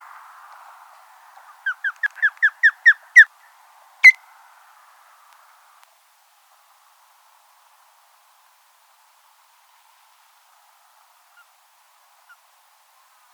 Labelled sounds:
Western Osprey (Pandion haliaetus)
- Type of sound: call, song
- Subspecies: haliaetus
- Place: Wadi El Gemal National Park, Red Sea Governate, Egypt
- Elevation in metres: 10
- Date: 2013-08-01 7:43
- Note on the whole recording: calls/song of a male bird, put together from three different recordings, each of which held one series of calls